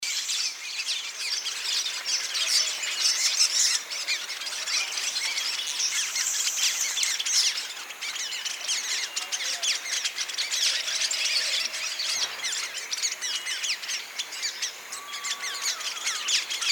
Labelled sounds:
Vieillot's Black Weaver (Ploceus nigerrimus)
- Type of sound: call, colony high in tree, song
- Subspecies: nigerrimus
- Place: Rondo Retreat garden and nearby trail system, Kakamega Forest, Kakamega County, Kenya
- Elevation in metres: 1600
- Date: 2018-11-22 07:40